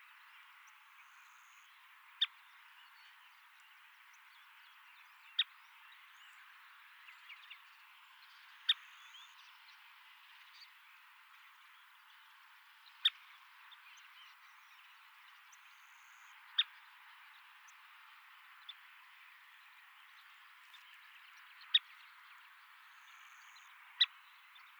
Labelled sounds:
Scissor-tailed Flycatcher (Tyrannus forficatus)
- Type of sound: call